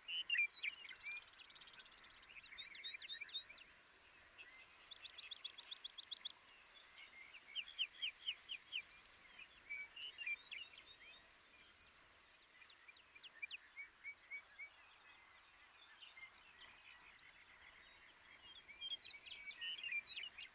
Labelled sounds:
Lark Bunting (Calamospiza melanocorys)
- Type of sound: song